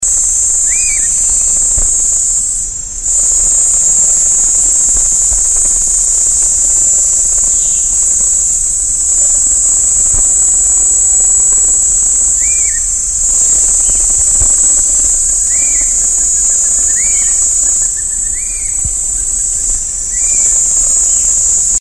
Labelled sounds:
Black Hawk-Eagle (Spizaetus tyrannus)
- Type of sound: flight call
- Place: Flexeiras, AL. Near telecom tower, Brazil
- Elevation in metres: 300
- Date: 1998-03-21 10:31
- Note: over humid forest